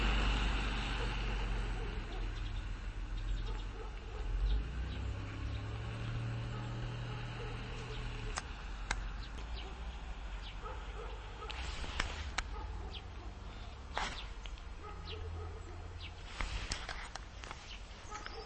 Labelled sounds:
Eurasian Tree Sparrow (Passer montanus)
- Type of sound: call, song
- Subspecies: montanus
- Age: adult
- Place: Gmina Kęty (near Kęty), Powiat oświęcimski, Małopolskie, Poland
- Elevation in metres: 280
- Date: 2022-03-04 13:35
- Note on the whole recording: location as usual for Passer montanus here